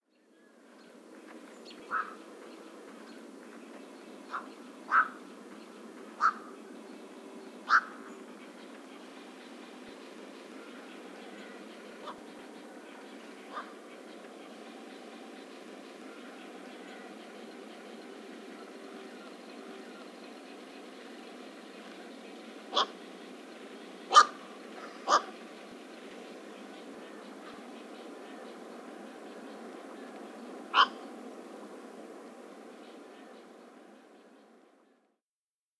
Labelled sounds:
Black-crowned Night Heron (Nycticorax nycticorax)
- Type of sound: call, flight call
- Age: adult
- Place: Morro Bay Water Access (near Morro Bay), San Luis Obispo County, California, United States
- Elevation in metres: 10
- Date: 2020-07-12 20:42
- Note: Two individuals flew by, about 15 feet above the ground and 50 feet away, from the rookery towards the marina. (iXY Röde cardioid stereo mic, iphone 7s, Voice Record Pro app)